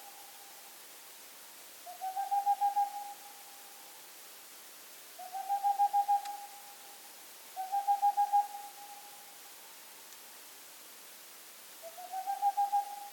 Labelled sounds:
Boreal Owl (Aegolius funereus)
- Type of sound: song